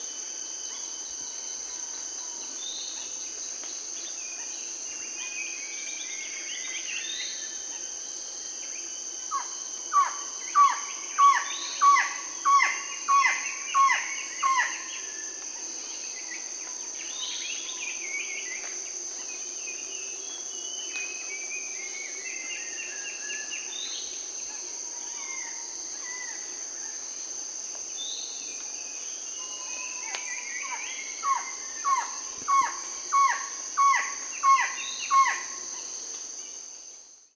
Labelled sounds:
Red-naped Trogon (Harpactes kasumba)
- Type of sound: song